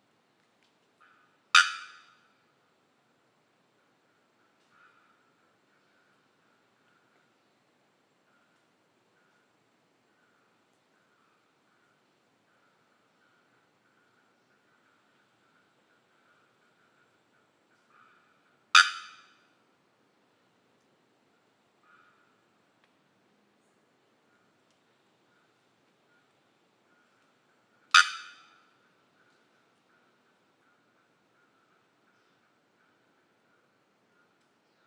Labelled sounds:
Bearded Bellbird (Procnias averano)
- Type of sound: song